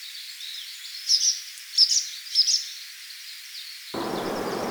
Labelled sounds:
Barn Swallow (Hirundo rustica)
- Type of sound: call
- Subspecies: tytleri
- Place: Baikal Ringing Station, Tankhoy, Irkutsk, Russian Federation
- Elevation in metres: 440
- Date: 2018-06-03 10:11